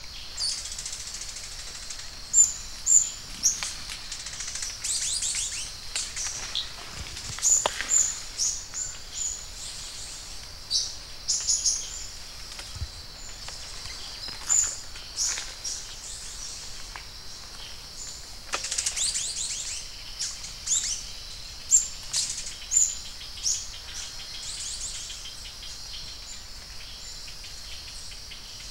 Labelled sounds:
Saw-billed Hermit (Ramphodon naevius)
- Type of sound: call
- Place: Ubatuba - Folha Seca road, Sao Paulo, Brazil
- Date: 2004-07-23 10:15
- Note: ID certainty 90%. (Archiv. tape 323 side A track 33 seq. A)